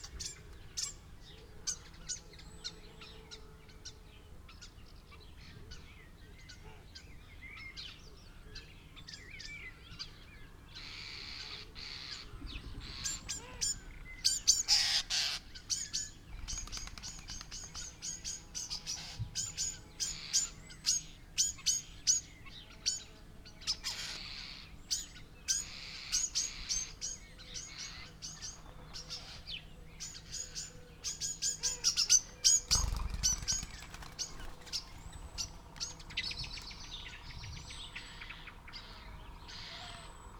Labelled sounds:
Common Starling (Sturnus vulgaris)
- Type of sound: call, flight call
- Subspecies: vulgaris
- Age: juvenile
- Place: Ryedale District (near Helperthorpe), North Yorkshire, England, United Kingdom
- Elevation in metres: 80
- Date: 2019-06-03 05:39